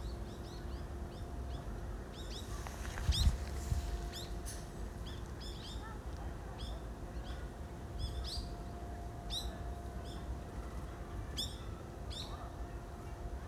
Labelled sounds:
Brown-eared Bulbul (Hypsipetes amaurotis)